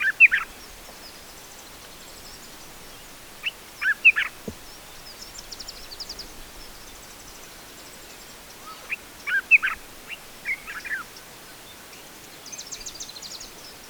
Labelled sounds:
Dark-capped Bulbul (Pycnonotus tricolor)
- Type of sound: song